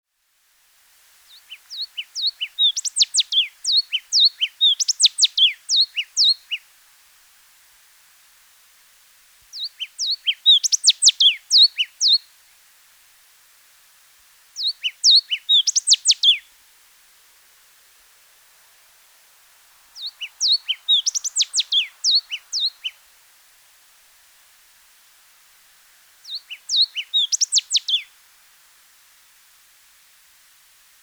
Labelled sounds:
Striped Pipit (Anthus lineiventris)
- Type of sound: song
- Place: Mutinondo Wilderness area, Northern Province, Zambia
- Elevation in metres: 1500
- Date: 2020-05-19